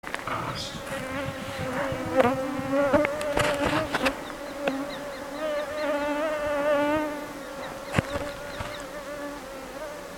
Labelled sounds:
Eurasian Hobby (Falco subbuteo)
- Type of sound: flight call
- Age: adult
- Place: Khonuu, Momskiy Natsional'nyy Ulus, Respublika Sakha (Yakutiya), Russian Federation
- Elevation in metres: 190
- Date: 2021-07-23 07:30